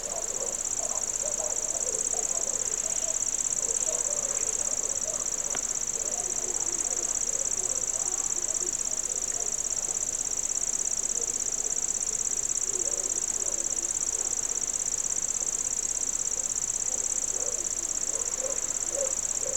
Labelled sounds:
Lanceolated Warbler (Locustella lanceolata)
- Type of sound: song